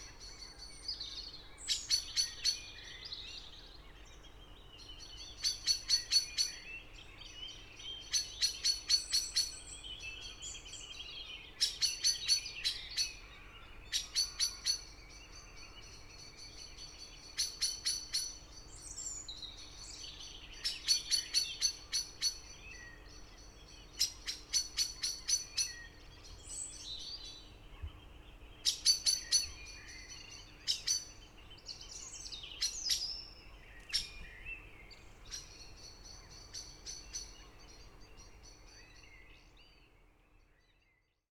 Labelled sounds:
Common Blackbird (Turdus merula)
- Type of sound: call